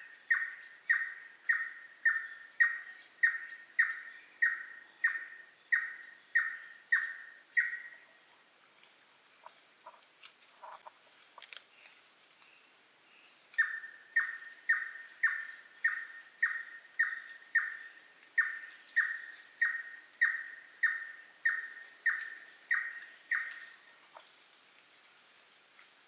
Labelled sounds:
Greater Racket-tailed Drongo (Dicrurus paradiseus)
- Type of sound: call